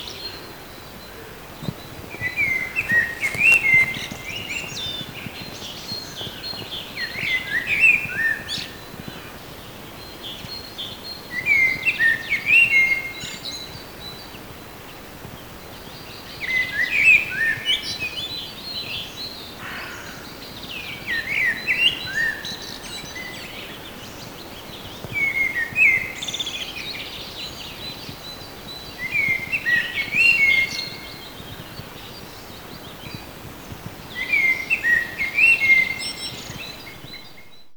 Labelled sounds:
Common Blackbird (Turdus merula)
- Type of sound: song